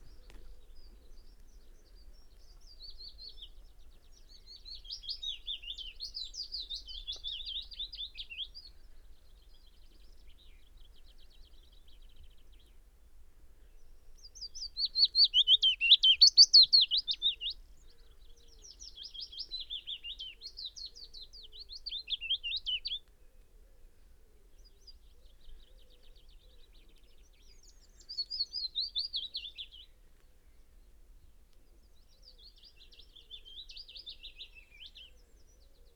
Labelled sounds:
Willow Warbler (Phylloscopus trochilus)
- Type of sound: song
- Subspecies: trochilus
- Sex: male
- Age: adult
- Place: Ryedale District, (near Weaverthorpe), North Yorkshire, England, United Kingdom
- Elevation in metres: 90
- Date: 2020-05-28 07:04